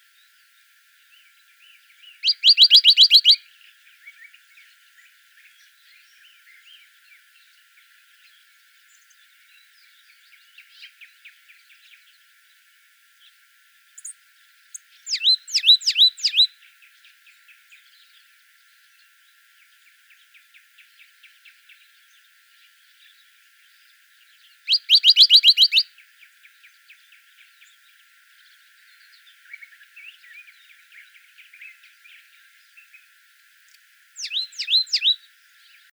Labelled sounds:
Canyon Towhee (Melozone fusca)
- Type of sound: song